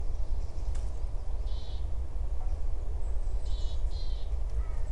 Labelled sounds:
Willow Tit (Poecile montanus)
- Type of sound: call
- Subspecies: kleinschmidti
- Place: Bagmere Nature Reserve, Cheshire, United Kingdom
- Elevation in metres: 70
- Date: 2019-02-11 13:30